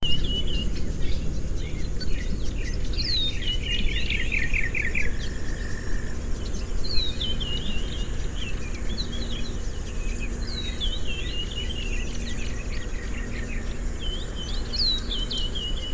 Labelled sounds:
White-winged Swamp Warbler (Bradypterus carpalis)
- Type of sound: song
- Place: Rwampara (near Mbarara), Mbarara, Western Region, Uganda
- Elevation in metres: 1400
- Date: 2020-03-02 12:00